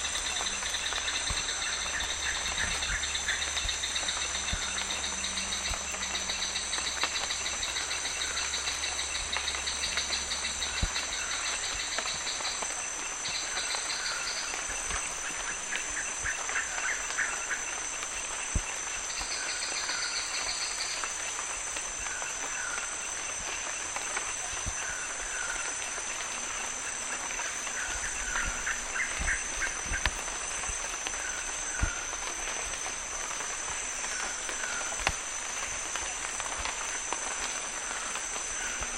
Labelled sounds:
Olive Long-tailed Cuckoo (Cercococcyx olivinus)
- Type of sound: song